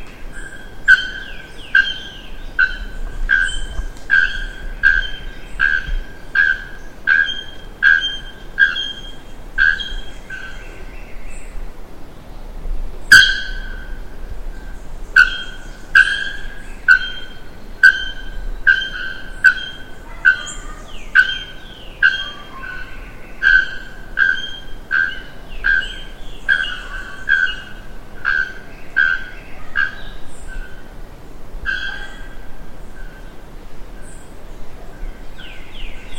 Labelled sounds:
Bare-throated Bellbird (Procnias nudicollis)
- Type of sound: song